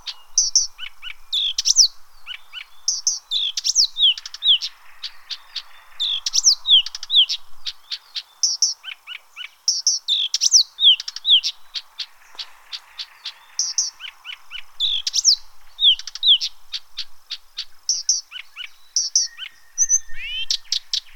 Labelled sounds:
Blyth's Reed Warbler (Acrocephalus dumetorum)